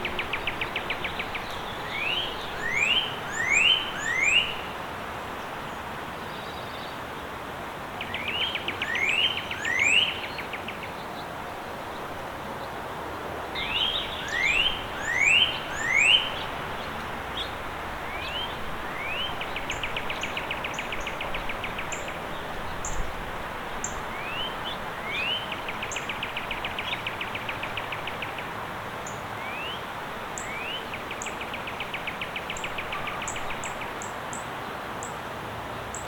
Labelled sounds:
Northern Cardinal (Cardinalis cardinalis)
- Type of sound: call